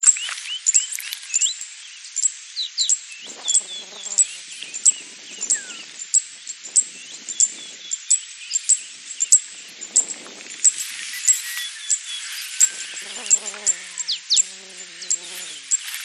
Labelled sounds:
Zitting Cisticola (Cisticola juncidis)
- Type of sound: call
- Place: Kolwezi, Katanga, Congo (Democratic Republic)
- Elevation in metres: 1300
- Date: 2017-11-11 09:30
- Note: Recording modified to remove voices and wind noise. Recorded on the shore of Lake Nzilo, bird in flight overhead